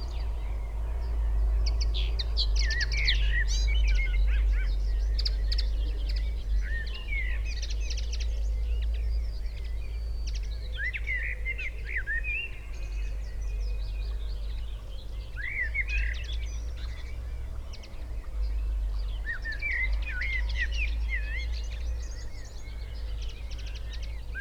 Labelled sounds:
Common Linnet (Linaria cannabina)